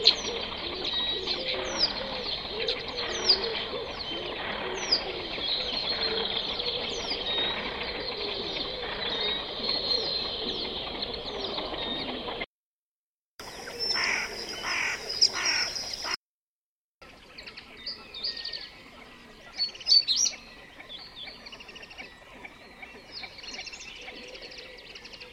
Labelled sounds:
Common Linnet (Linaria cannabina)
- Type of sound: call
- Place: Häcklebergsviken, Trögden, Uppsala län, Sweden
- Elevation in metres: 0
- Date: 2018-04-19 04:30
- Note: Single note at around 5kHz. Same as the ones heard in XC410811